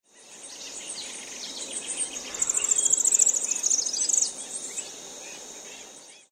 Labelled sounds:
Tropical Parula (Setophaga pitiayumi)
- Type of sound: song
- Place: Laguna de Sonso, Valle del Cauca, Colombia
- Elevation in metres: 950
- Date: 2020-02-29 07:30